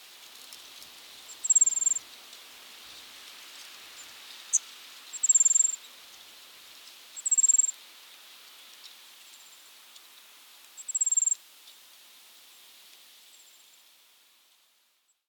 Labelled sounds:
Splendid Fairywren (Malurus splendens)